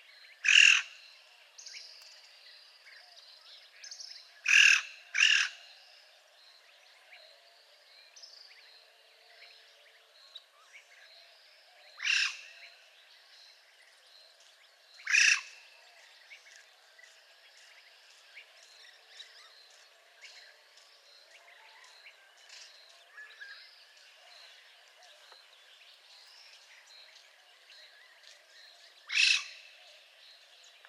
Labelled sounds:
Black-throated Magpie-Jay (Calocitta colliei)
- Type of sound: call